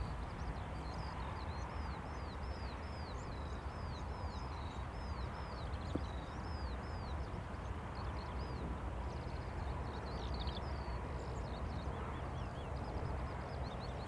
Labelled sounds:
Meadow Pipit (Anthus pratensis)
- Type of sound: flight call
- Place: Rhein-Kreis Neuss (near Dormagen), Düsseldorf, Nordrhein-Westfalen, Germany
- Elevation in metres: 50
- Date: 2022-04-13 18:00